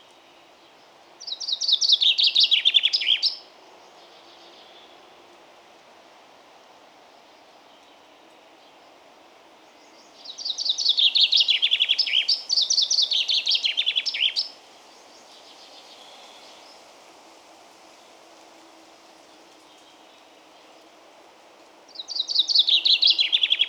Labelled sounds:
Common Chaffinch (Fringilla coelebs)
- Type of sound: song